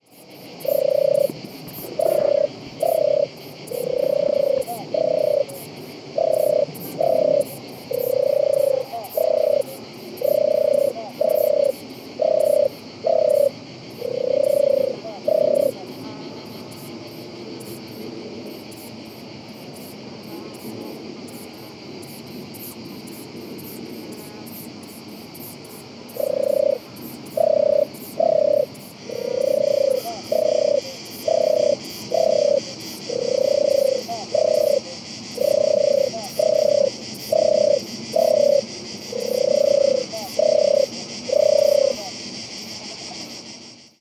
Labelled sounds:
European Turtle Dove (Streptopelia turtur)
- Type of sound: song
- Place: Varen, Tarn-et-Garonne, Occitanie, France
- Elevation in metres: 240
- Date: 2020-07-21 12:00
- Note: High-pass (200Hz, 12dB) and low-pass filtered (1500Hz, 6dB)